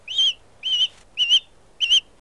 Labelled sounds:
Red-crowned Crane (Grus japonensis)
- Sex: male
- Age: juvenile
- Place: Brykin Bor, Spasskiy rayon, Ryazanskaya oblast', Russian Federation
- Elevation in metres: 100
- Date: 2006-06-29 11:00
- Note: Recording contain 4 chirp calls of 7-days-old human-raised Red-crowned crane chick (male)